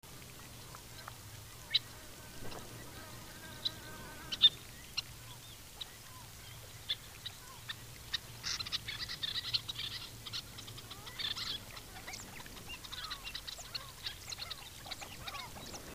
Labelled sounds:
Little Tern (Sternula albifrons)
- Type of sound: flight call
- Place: salinas de bonanza, sanlúcar de barrameda, cádiz, andalucía, Spain
- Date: 2016-06-18